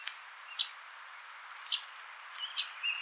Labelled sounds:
Myrtle Warbler (Setophaga coronata)
- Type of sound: call
- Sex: male
- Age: adult
- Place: Ice Cut, North Slope, Alaska, United States
- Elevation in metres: 340
- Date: 2020-06-05 10:00